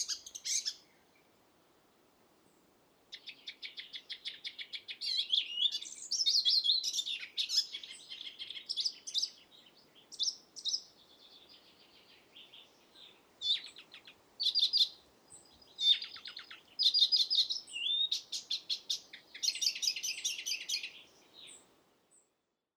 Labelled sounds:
Icterine Warbler (Hippolais icterina)
- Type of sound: song